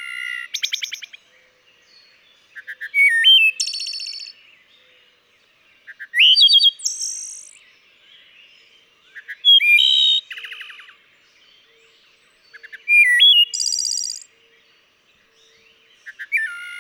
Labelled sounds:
Wood Thrush (Hylocichla mustelina)
- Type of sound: dawn song